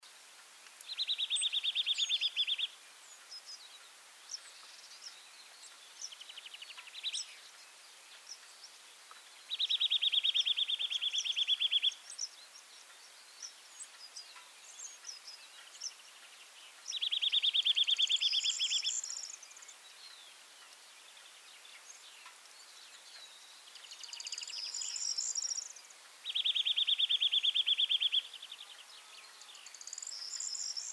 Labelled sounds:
Eurasian Nuthatch (Sitta europaea)
- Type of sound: song
- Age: adult
- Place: Los Arribes (near Aldeadávila de la Ribera), Salamanca, Castile and León, Spain
- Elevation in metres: 700
- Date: 2022-04-01 13:56